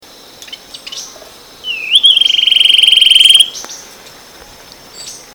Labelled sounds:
Ashy-headed Greenlet (Hylophilus pectoralis)
- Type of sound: song
- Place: Dekma, Santa Cruz, Bolivia
- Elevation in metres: 220
- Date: 2017-09-07 09:00